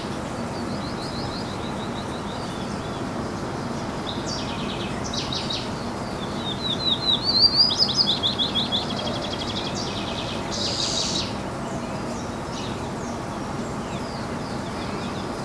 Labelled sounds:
Morelet's Seedeater (Sporophila morelleti)
- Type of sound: song